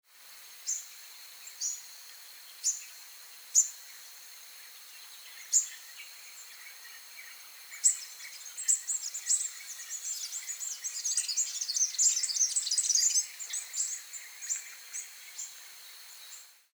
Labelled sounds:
Regal Sunbird (Cinnyris regius)
- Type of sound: call, song
- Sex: male
- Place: Ndego Gate, Bwindi Impenetrable Forest, Uganda
- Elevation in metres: 2300
- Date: 2015-02-25 13:01